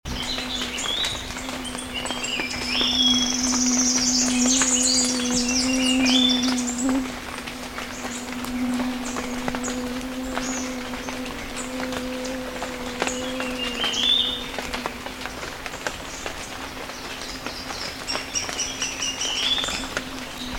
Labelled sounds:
Three-striped Warbler (Basileuterus tristriatus)
- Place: PNN Cueva de los Guácharos, Colombia
- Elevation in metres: 1810
- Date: 2001-01-11